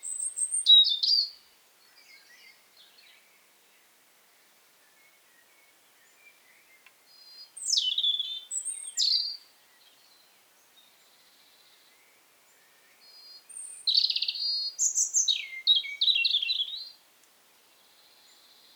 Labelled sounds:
European Robin (Erithacus rubecula)
- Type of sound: song